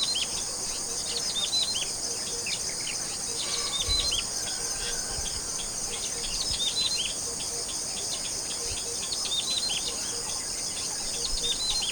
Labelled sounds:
Slaty-breasted Rail (Lewinia striata)
- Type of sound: song